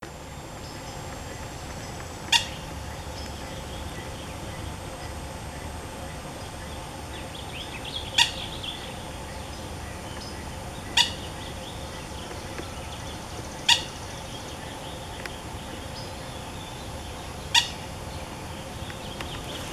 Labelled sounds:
Cooper's Hawk (Accipiter cooperii)
- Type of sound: call
- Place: Rocky Mountains (near Española), Rio Arriba County, New Mexico, United States
- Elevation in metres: 1700
- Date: 2017-05-21 07:00
- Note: Seemed to be coming from no higher than my head in a bush in riparian woods, very close to me. Recording is cropped